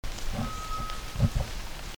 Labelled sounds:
Solitary Tinamou (Tinamus solitarius)
- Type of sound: song
- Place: PETAR, Núcleo Caboclos, São Paulo, Brazil
- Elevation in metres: 900
- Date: 2009-06-29 14:30